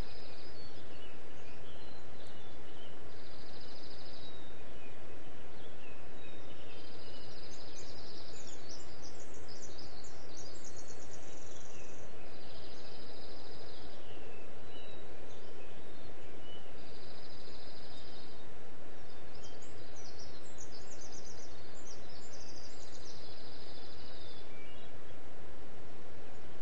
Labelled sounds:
Pacific Wren (Troglodytes pacificus)
- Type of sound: song